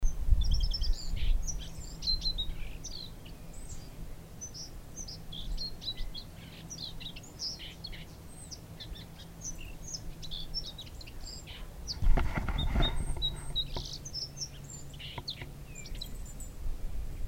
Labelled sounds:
Song Sparrow (Melospiza melodia)
- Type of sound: song
- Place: Riviera Rd, backyard, United States
- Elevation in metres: 320
- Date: 2015-02-07
- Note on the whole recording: Song trapped in a recording. It seems it's a Song Sparrow, and according to Nathan Pieplow, "typical in early spring, at least from young birds"